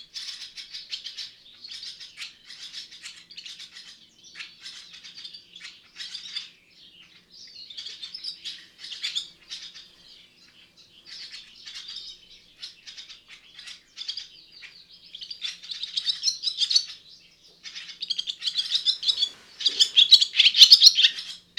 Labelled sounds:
Barn Swallow (Hirundo rustica)